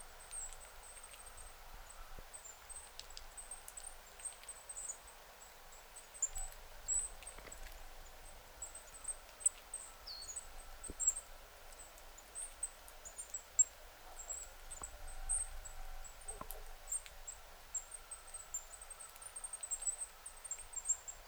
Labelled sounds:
Goldcrest (Regulus regulus)
- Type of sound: call